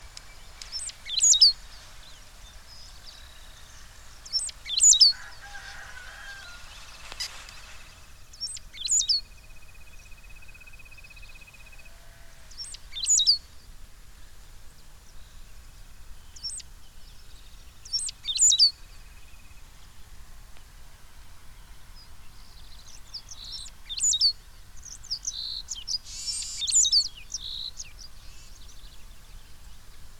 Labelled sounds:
Pampa Finch (Embernagra platensis)
- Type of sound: ID certainty 100%. (Archiv. tape 380 side A track 12 seq. A)